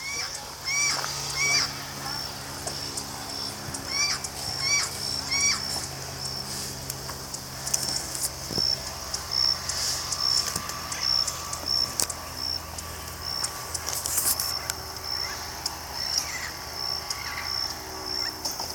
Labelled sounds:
Yellow-naped Amazon (Amazona auropalliata)
- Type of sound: call
- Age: adult
- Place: El Zamorano, San Antonio de Oriente, Departamento de Francisco Morazán, Honduras
- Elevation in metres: 800
- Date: 2021-10-19 17:10
- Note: -treble amplified - individual was perched at top of tree in a tree line between cattle pens & a soccer field on the Zamorano University central campus